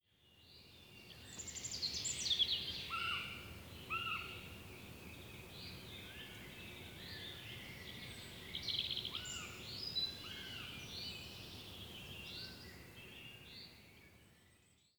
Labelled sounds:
Northern Goshawk (Accipiter gentilis)
- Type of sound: call
- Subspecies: gentilis
- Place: Naturpark Stromberg-Heuchelberg, Baden-Württemberg, Germany
- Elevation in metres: 400
- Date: 2020-05-17 08:41